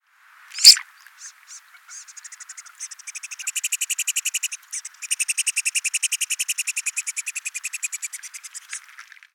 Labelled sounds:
Campbell Teal (Anas nesiotis)
- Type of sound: alarm call, call
- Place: Campbell Island, New Zealand
- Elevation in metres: 0
- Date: 2017-11-22 18:10